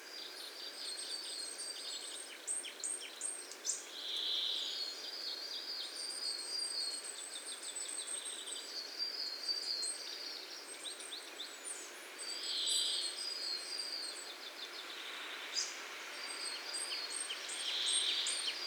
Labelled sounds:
Dark-sided Flycatcher (Muscicapa sibirica)
- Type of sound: call, song
- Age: juvenile
- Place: Murino, Slyudyansky District, Irkutskaya oblast', Russian Federation
- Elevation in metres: 460
- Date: 2019-06-19 14:00